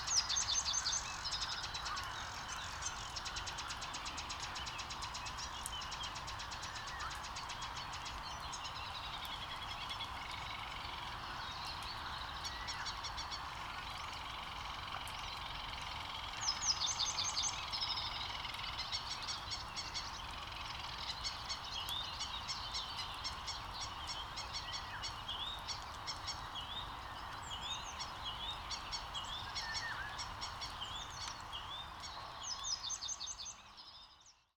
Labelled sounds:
Sedge Warbler (Acrocephalus schoenobaenus)
- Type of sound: song